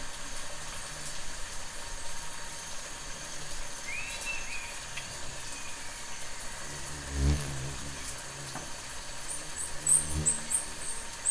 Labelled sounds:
Visayan Rhabdornis (Rhabdornis rabori)
- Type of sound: masl approx call